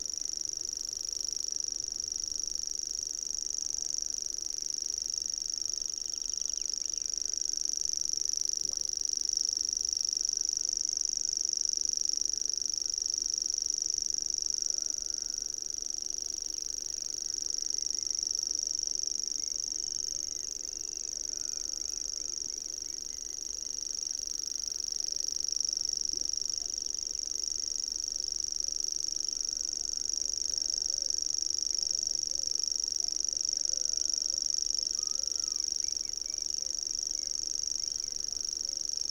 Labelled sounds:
Common Grasshopper Warbler (Locustella naevia)
- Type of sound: song